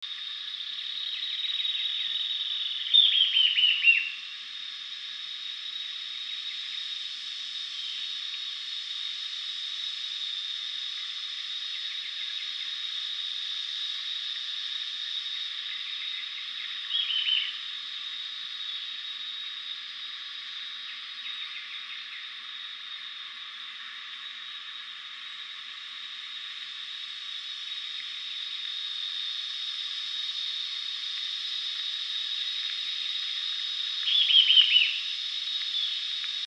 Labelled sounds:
Scaled Woodcreeper (Lepidocolaptes squamatus)
- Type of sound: call
- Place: Caconde, São Paulo, Brazil
- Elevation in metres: 900
- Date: 2021-02-19 06:30
- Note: FCF 02929